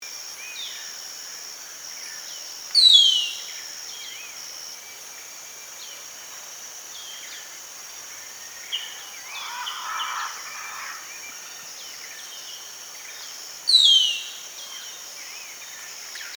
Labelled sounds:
White-browed Hawk (Leucopternis kuhli)
- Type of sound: call
- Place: Cristalino Jungle Lodge, Torre 1, Alta Floresta, State of Mato Grosso, Brazil
- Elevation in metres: 260
- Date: 2018-11-06 06:30
- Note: About 100ft away in canopy of terra firme forest